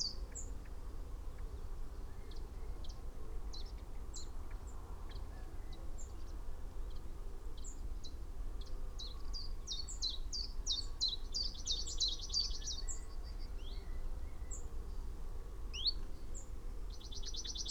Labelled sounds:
Common Chiffchaff (Phylloscopus collybita)